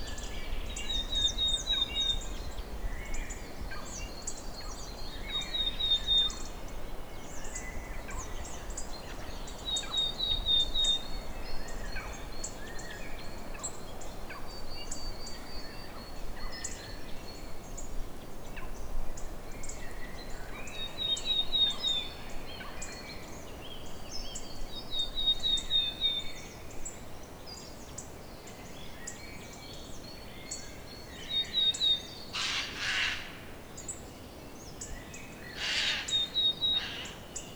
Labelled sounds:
Willow Tit (Poecile montanus)
- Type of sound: song
- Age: adult
- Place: Nagyvisnyó, Bélapátfalva, Heves County, Hungary
- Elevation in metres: 850
- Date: 2014-03-15 05:30
- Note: Willow Tit at dawn on the Bükk Plateau, no exact coordinates. Not modified